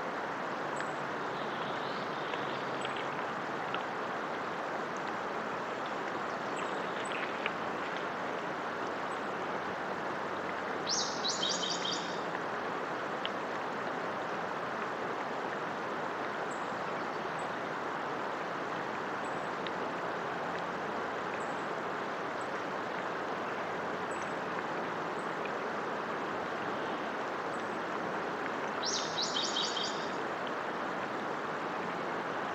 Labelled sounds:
White-winged Brushfinch (Atlapetes leucopterus)